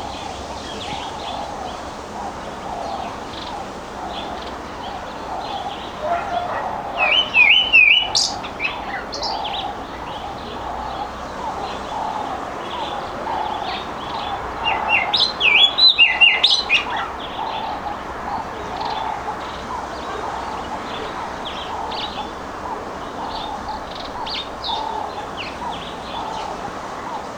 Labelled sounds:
Karoo Thrush (Turdus smithi)
- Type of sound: song